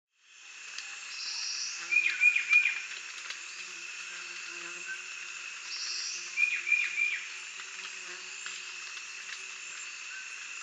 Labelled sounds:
White-breasted Wood Wren (Henicorhina leucosticta)
- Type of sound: song
- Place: Mozeskreek area, W Suriname, Suriname
- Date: 2014-03-15 06:30